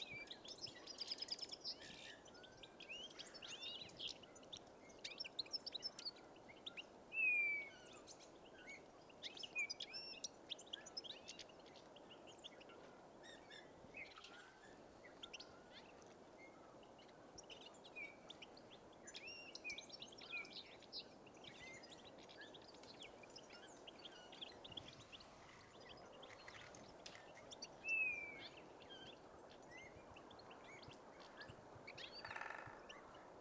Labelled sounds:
European Goldfinch (Carduelis carduelis)
- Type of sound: song